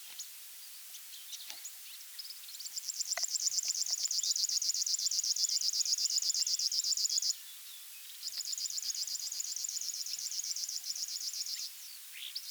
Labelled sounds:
River Warbler (Locustella fluviatilis)
- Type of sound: song
- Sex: male
- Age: adult
- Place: Gmina Podegrodzie (near Podrzecze), nowosądecki, Małopolskie, Poland
- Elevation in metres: 300
- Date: 2020-05-31 12:30